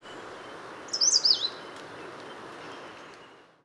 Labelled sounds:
Kloss's Leaf Warbler (Phylloscopus ogilviegranti)
- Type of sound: call
- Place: Da Lat area, Lam Dong Province, Vietnam
- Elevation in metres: 1500
- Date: 2013-01-06 07:23